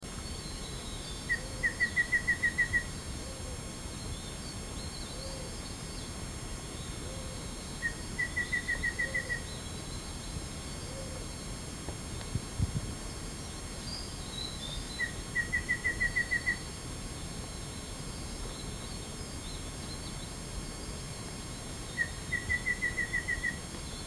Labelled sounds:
Golden Babbler (Cyanoderma chrysaeum)
- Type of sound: song
- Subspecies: frigidum
- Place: Sumatra, Gunung Kerinci, Indonesia
- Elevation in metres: 1800